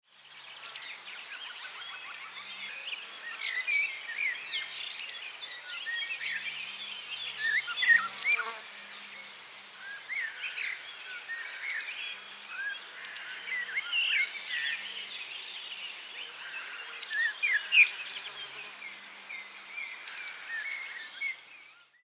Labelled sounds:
Grey Wagtail (Motacilla cinerea)
- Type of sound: call
- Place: Walheim, Baden-Württemberg, Germany
- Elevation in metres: 240
- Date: 2015-06-06